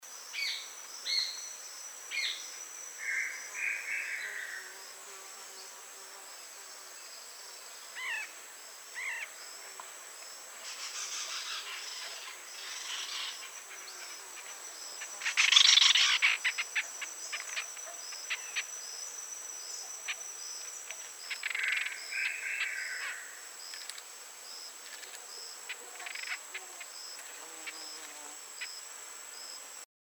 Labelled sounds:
Paradise Jacamar (Galbula dea)
- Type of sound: call, song
- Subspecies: amazonum
- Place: Cristalino Jungle Lodge, MT, Brazil
- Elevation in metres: 250
- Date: 2003-04-05 08:40
- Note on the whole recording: Serra trail. Dry woodland on rocky summit. Natural sounds of two birds interacting around a termite nest in a tree. One then flew off and the other remained perched at the top of the tree giving these quiet calls